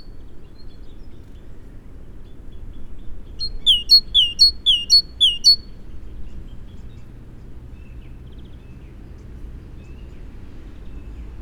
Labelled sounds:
Great Tit (Parus major)
- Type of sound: song